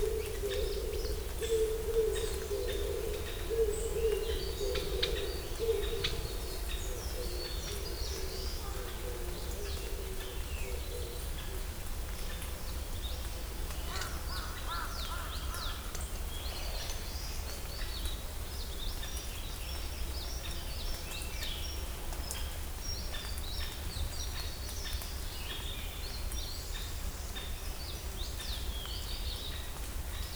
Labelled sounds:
Oriental Turtle Dove (Streptopelia orientalis)
- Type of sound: song